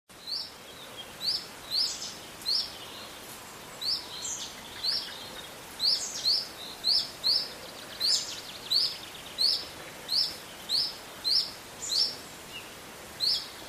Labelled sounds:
Common Chiffchaff (Phylloscopus collybita)
- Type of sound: call
- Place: Monti Sibillini National Park, Umbria Region, Italy
- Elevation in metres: 1200
- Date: 2014-06-22 10:00